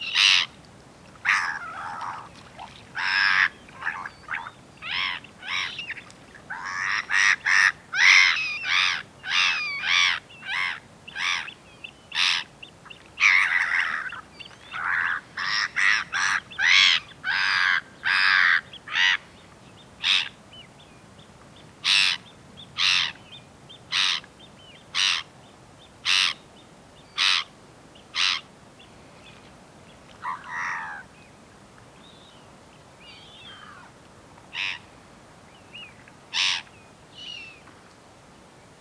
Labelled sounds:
Black-headed Gull (Chroicocephalus ridibundus)
- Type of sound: call